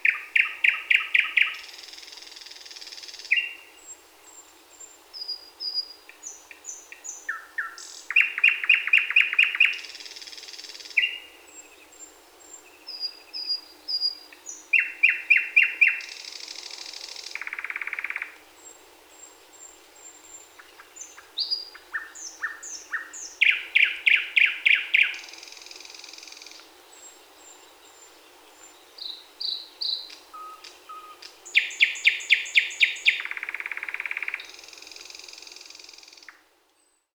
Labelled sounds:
Thrush Nightingale (Luscinia luscinia)
- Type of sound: song